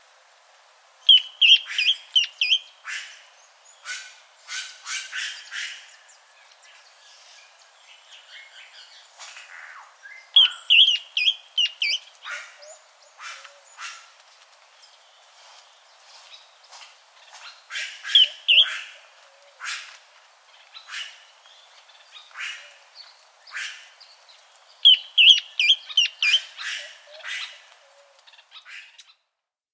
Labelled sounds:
Ferruginous Antbird (Drymophila ferruginea)
- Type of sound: song
- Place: Itatiaia National Park, Três Picos trail, Itatiaia, Rio de Janeiro, Brazil
- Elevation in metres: 1200
- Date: 2016-08-28 07:00